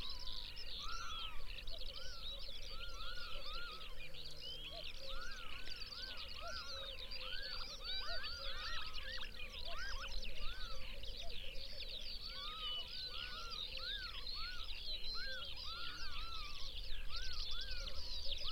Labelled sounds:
Eurasian Skylark (Alauda arvensis)
- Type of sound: song